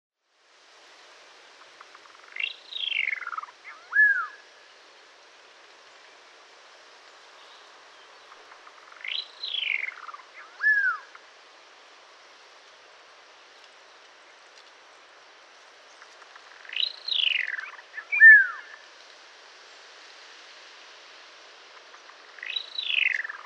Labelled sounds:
Black-crowned Tchagra (Tchagra senegalus)
- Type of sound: call
- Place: Kurisa Moya, Tzaneen, Limpopo, South Africa
- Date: 2013-02-05 15:00